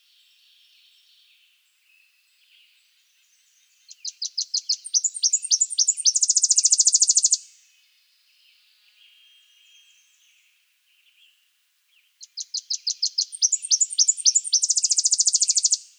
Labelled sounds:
Tennessee Warbler (Leiothlypis peregrina)
- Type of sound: song